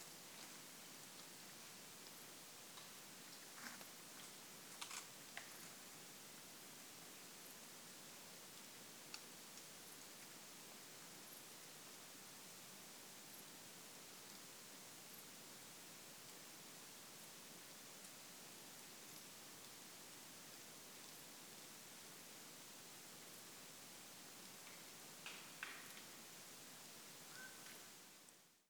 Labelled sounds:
Black-crowned Night Heron (Nycticorax nycticorax)
- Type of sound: nocturnal flight call